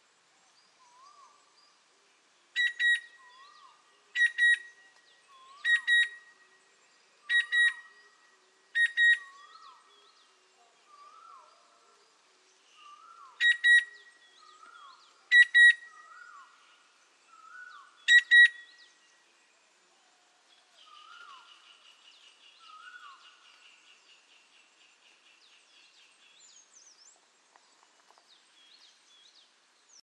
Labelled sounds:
Chestnut-winged Cuckoo (Clamator coromandus)